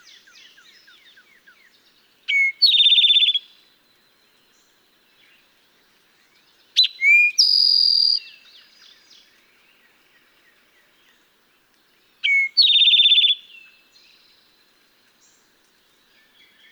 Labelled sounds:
Eastern Towhee (Pipilo erythrophthalmus)
- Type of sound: dawn song